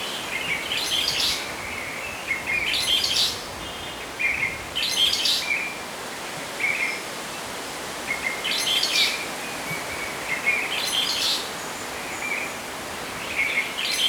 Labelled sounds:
Reunion Bulbul (Hypsipetes borbonicus)
- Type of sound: call
- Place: Saint-Philippe, Saint Pierre, France
- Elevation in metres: 70
- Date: 2014-11-01 14:30
- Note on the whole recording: Zoom H2n (Lo cut, 24/96). Audacity (High pass filter set at 500Hz, amplification with peak set at -6 dB)